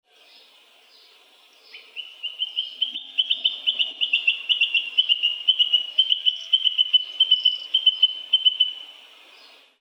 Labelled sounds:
Moustached Tinkerbird (Pogoniulus leucomystax)
- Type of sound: call
- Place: Mazumbai Forest Reserve, Tanga, Tanzania
- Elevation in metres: 1600
- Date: 2011-11-08 06:09